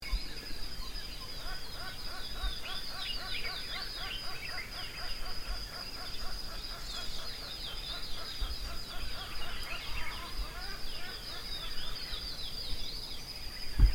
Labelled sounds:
Black-and-white-casqued Hornbill (Bycanistes subcylindricus)
- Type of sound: song
- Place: Mbam et Djerem National Park, island near second camp, riparian vegetation., Cameroon
- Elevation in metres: 750
- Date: 2019-03-06 07:00
- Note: Same males as XC468010. But three minutes later